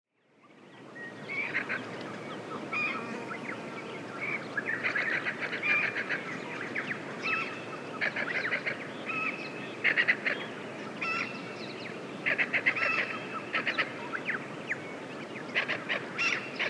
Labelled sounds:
Brown Falcon (Falco berigora)
- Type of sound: call
- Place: Lune River, Huon Valley Council, Tasmania, Australia
- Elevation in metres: 50
- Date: 2020-11-19 10:00
- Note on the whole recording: Two birds interacting flying overhead